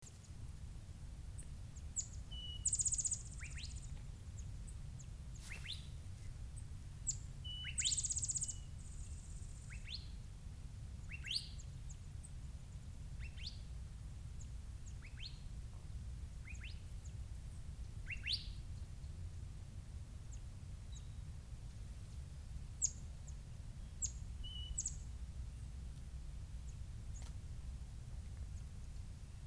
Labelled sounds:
Rufous-winged Sparrow (Peucaea carpalis)
- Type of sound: song
- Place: Tucson, Pima County, Arizona, United States
- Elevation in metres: 850
- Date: 2018-08-27 07:30